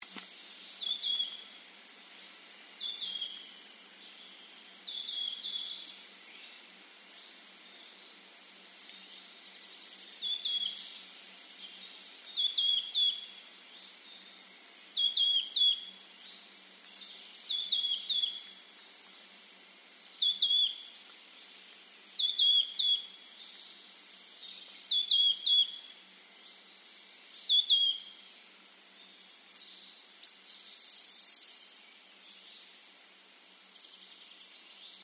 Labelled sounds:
Wood Warbler (Phylloscopus sibilatrix)
- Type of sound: call, song
- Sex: male
- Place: Vouillé, Vienne, Poitou-Charentes, France
- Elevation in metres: 160
- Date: 2015-06-01 14:30
- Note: The same male with atypical call as XC285277